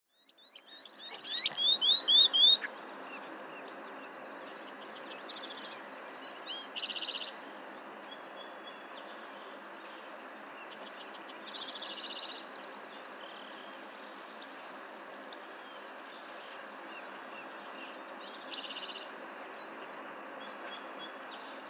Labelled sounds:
Northern Mockingbird (Mimus polyglottos)
- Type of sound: song
- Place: Plum Island, Newbury, Essex County, Massachusetts, United States
- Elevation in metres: 15
- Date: 2018-06-25 10:30